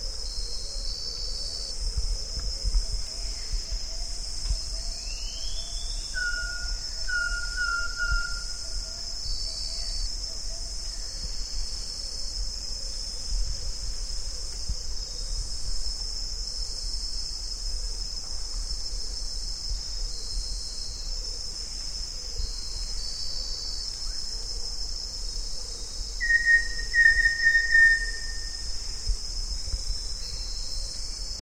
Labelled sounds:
Banded Yellow Robin (Gennaeodryas placens)